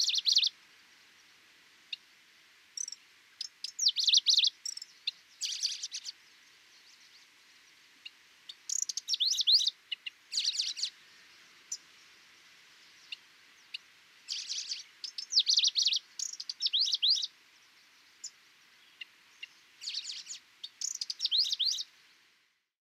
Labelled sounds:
Styan's Grasshopper Warbler (Helopsaltes pleskei)
- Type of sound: song